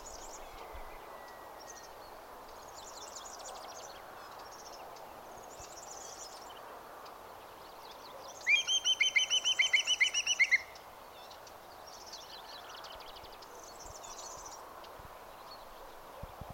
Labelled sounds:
Iberian Green Woodpecker (Picus sharpei)
- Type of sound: call